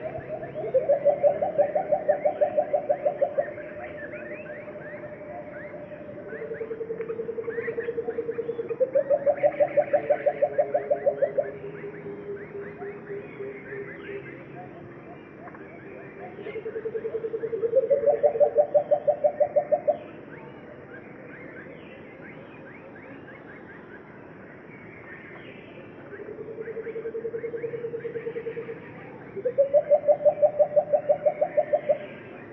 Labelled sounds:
White-eared Brown Dove (Phapitreron leucotis)
- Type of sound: song
- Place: Tabunan Forest, Cebu, Central Visayas, Philippines
- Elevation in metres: 500
- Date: 2016-05-15 08:30